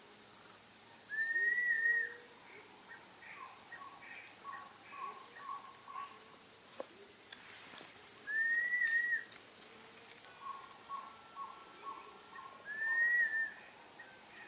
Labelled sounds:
Rufous-tailed Flatbill (Ramphotrigon ruficauda)
- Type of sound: song
- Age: adult
- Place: Sinop, Mato Grosso, Estrada Clotilde, Brazil
- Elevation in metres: 380
- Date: 2022-09-17 7:21
- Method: in the hand